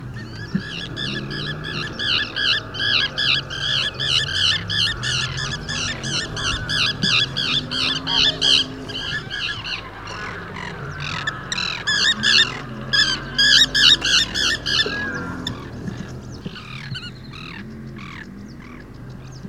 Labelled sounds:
Common Tern (Sterna hirundo)
- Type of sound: flight call
- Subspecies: hirundo
- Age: adult
- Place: Montfoort, Montfoort, Utrecht, Netherlands
- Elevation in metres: 0
- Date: 2021-06-26 18:00